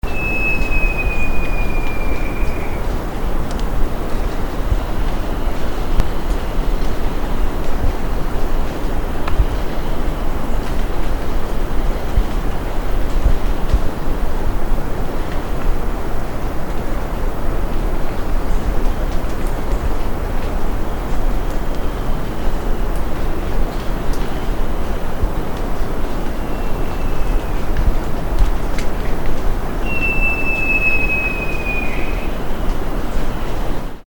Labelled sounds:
Sharpbill (Oxyruncus cristatus)
- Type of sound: song
- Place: Cumbre Garrafón Cusco, Peru
- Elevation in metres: 800
- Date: 2008-06-01 08:40
- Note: 2nd bird very distant